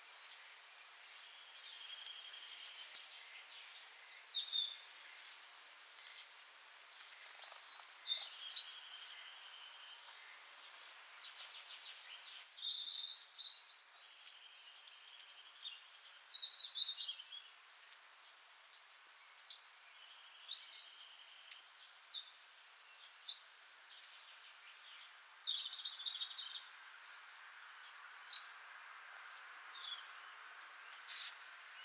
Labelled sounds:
Grey Wagtail (Motacilla cinerea)
- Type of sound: call, song
- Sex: male
- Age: adult
- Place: Oberhauser Weiher, near Mühlbach, Oberbayern, Bayern, Germany
- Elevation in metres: 700
- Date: 2023-03-18 10:47
- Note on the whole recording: comes suddenly flying and sings nearby seldom heard very fine strophes, mostly with a big sound leap at the end